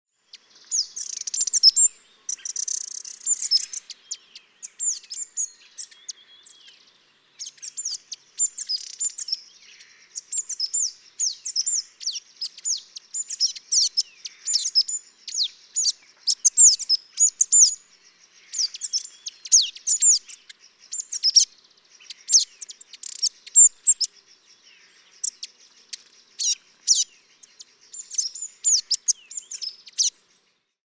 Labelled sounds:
Coal Tit (Periparus ater)
- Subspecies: melanolophus